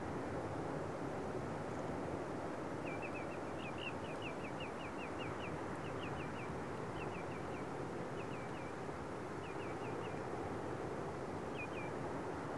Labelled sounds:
Common Greenshank (Tringa nebularia)
- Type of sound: nocturnal flight call
- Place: Derrynafinnia, County Cork, Ireland
- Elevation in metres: 0
- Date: 2022-09-20 00:00